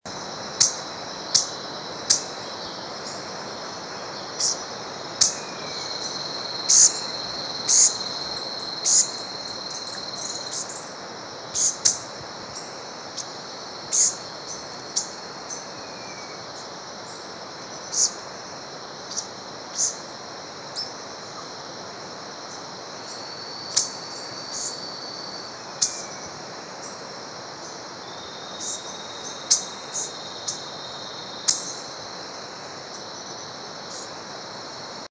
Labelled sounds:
Yellow-throated Bush Tanager (Chlorospingus flavigularis)
- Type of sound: call, feeding calls
- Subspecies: marginatus
- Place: El Oro: Daucay, Ecuador
- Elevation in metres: 600
- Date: 1993-04-19 08:05